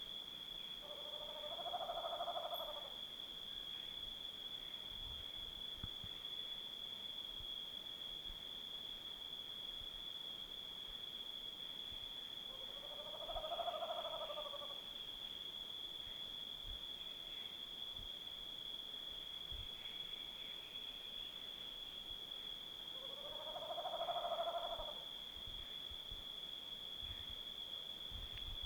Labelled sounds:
Tawny Owl (Strix aluco)
- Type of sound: song